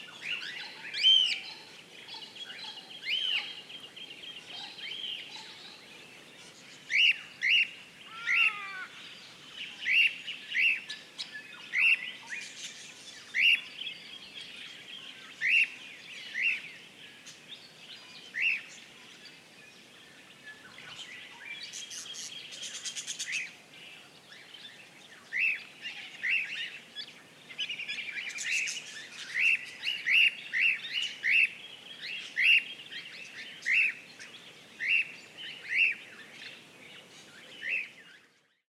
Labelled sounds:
Cockatiel (Nymphicus hollandicus)
- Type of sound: call